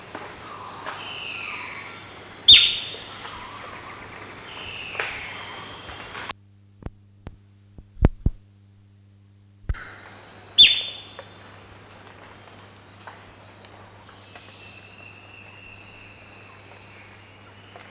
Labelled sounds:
Rufous-capped Antthrush (Formicarius colma)
- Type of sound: call
- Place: Yasuni Research Station, Ecuador
- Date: 2002-09-24 06:15
- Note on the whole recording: Distance to mike: 15 m. alarm calls. Habitat: Evergreen lowland forest, Terra firme forest, Ridge-top. Ref: EC02A14